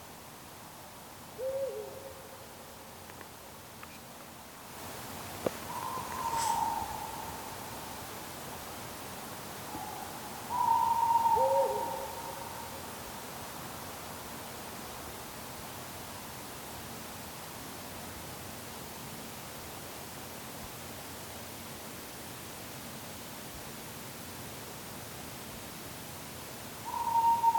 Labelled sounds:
Eurasian Eagle-Owl (Bubo bubo)
- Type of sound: song
- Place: Arrondissement Antwerpen (near Kalmthout), Antwerp, Flanders, Belgium
- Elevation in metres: 30
- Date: 2022-01-25 22:00